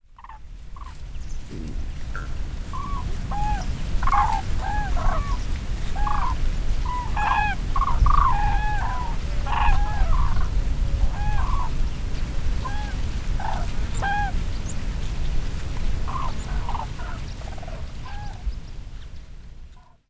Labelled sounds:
Common Crane (Grus grus)
- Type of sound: flight call
- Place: Emek HaMayanot (near Tirat Zvi), Yizrael, North District, Israel
- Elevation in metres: -200
- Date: 2023-01-27 14:30
- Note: Flock of c.85 Common Cranes heading south over the Beit Shean Valley - above fields west of the SW corner of the fishponds at Tirat Tsvi at 1423hrs. Might have been looking for somewhere suitable to land?